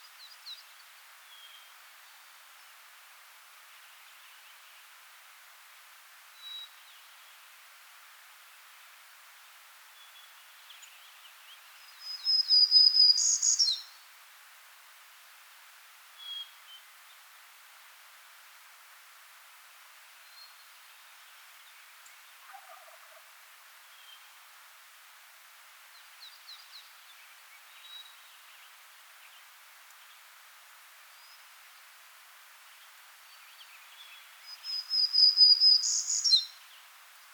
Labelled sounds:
Townsend's Warbler (Setophaga townsendi)
- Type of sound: call